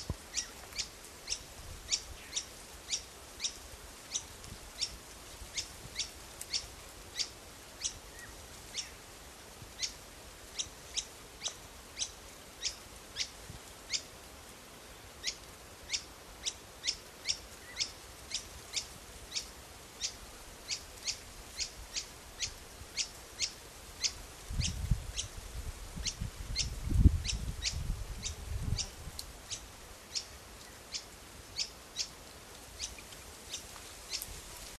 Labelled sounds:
Necklaced Spinetail (Synallaxis stictothorax)
- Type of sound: call